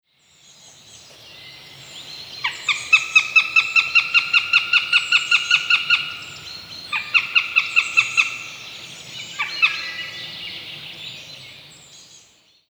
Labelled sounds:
Northern Goshawk (Accipiter gentilis)
- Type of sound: call
- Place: Naturpark Stromberg-Heuchelberg, Baden-Württemberg, Germany
- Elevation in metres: 380
- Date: 2015-04-27
- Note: Perched. Deciduous forest. Not exact location due to conservation